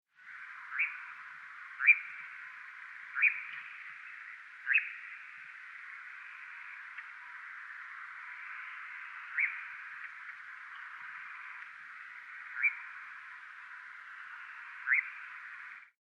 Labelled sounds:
European Nightjar (Caprimulgus europaeus)
- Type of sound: call
- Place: Kalmthoutse Heide, Antwerpen, Belgium
- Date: 2007-06-02 00:50